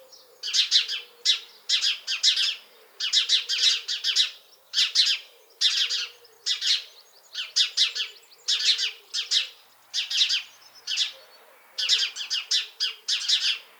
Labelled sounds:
House Sparrow (Passer domesticus)
- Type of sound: song